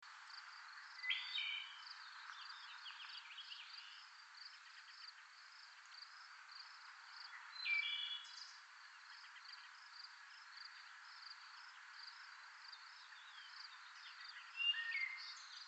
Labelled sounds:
Wood Thrush (Hylocichla mustelina)
- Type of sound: song
- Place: Cedar Crest, Bernalillo County, New Mexico, United States
- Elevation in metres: 2000
- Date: 2015-06-07 08:30